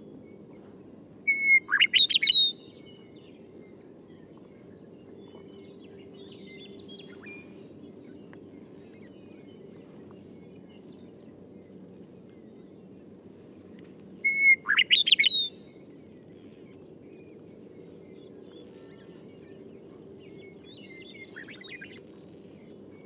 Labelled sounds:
Western Meadowlark (Sturnella neglecta)
- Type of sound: song